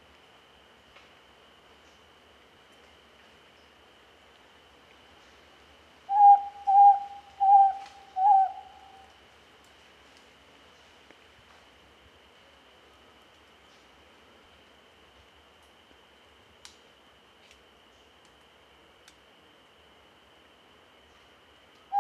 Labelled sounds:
Alta Floresta Antpitta (Hylopezus whittakeri)
- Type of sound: song